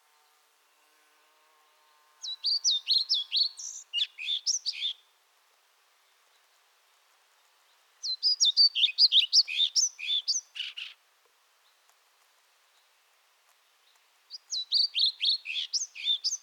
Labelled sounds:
European Pied Flycatcher (Ficedula hypoleuca)
- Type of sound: song